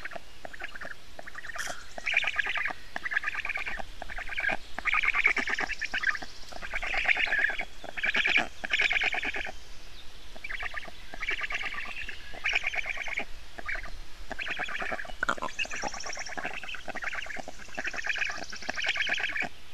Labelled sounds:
Black Stork (Ciconia nigra)